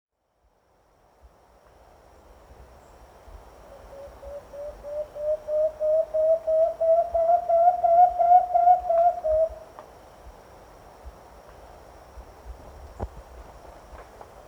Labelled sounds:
Plain-backed Antpitta (Grallaria haplonota)
- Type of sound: song
- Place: Palmichal, Carabobo, Venezuela
- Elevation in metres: 1000